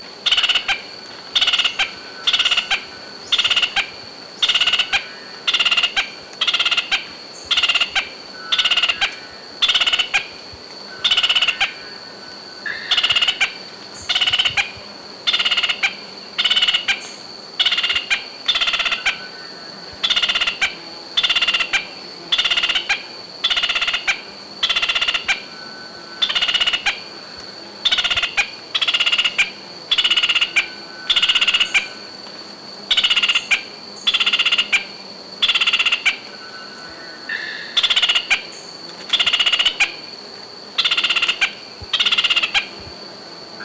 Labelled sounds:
McConnell's Spinetail (Synallaxis macconnelli)
- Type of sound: song
- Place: Upper escalera, Bolivar, Venezuela
- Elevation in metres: 1000
- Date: 2002-08-01 08:30
- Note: ID certainty 100%. (Archiv. tape 157 side A track 36 seq. A)